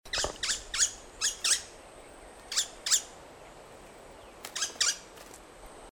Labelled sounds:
Stripe-cheeked Woodpecker (Piculus callopterus)
- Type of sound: call
- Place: Altos del Torreón, Altos de Cerro Azul, Panama
- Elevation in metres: 800
- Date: 2011-06-01
- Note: Male in response to playback